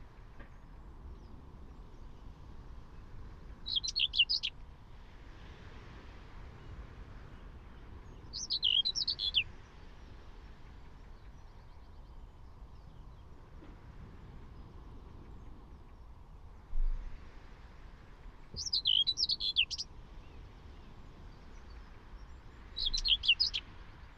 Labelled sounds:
Common Whitethroat (Curruca communis)